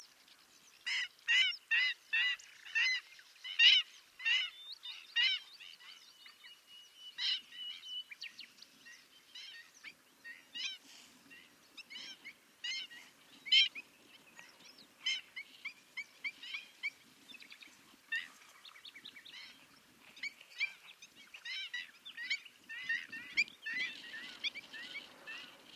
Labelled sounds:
Black-winged Stilt (Himantopus himantopus)
- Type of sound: call
- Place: etang de Vendres, France
- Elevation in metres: 0
- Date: 2002-04-18 10:30